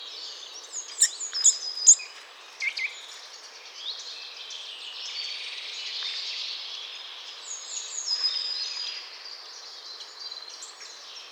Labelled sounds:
Eurasian Nuthatch (Sitta europaea)
- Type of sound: flight call
- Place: Ville-d'Avray, Hauts-de-Seine, Île-de-France, France
- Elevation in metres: 130
- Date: 2020-04-05 07:00